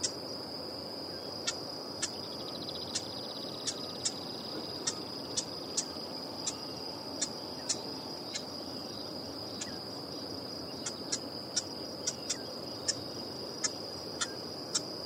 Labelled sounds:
Wren-like Rushbird (Phleocryptes melanops)
- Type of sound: call